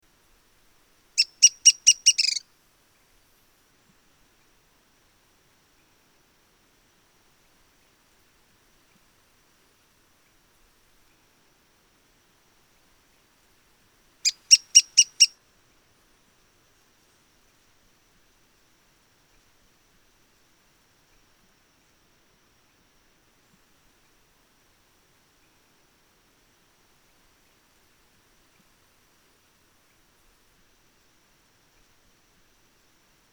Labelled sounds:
Plumbeous-crowned Tyrannulet (Phyllomyias plumbeiceps)
- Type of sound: song
- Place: Wildsumaco, 5km NW Guagua Sumaco, Napo, Ecuador
- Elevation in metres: 1450
- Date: 2011-01-26 15:20